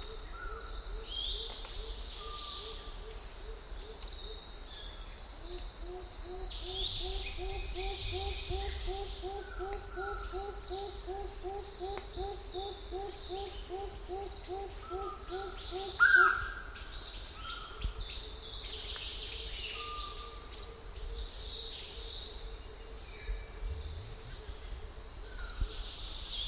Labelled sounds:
Lemon Dove (Columba larvata)
- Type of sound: song